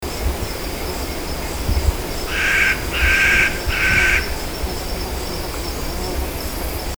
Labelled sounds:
Golden-green Woodpecker (Piculus chrysochloros)
- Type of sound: song
- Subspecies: chrysochloros
- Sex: male
- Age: adult
- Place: Januária, Minas Gerais, Brazil
- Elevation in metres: 650
- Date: 2022-03-01 06:30